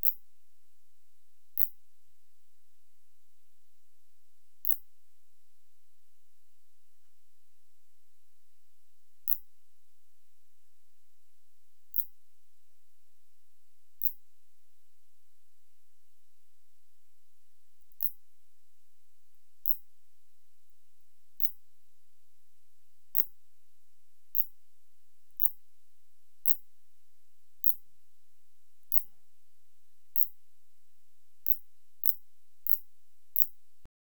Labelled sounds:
Mediterranean Katydid (Phaneroptera nana)
- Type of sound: ? calling song